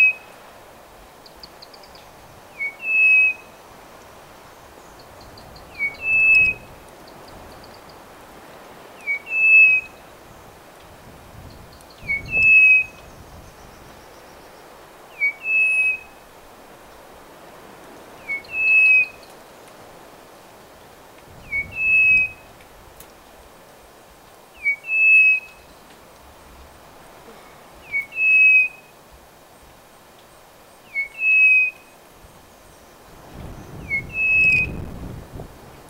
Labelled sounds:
Red-shouldered Vanga (Calicalicus rufocarpalis)
- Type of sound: song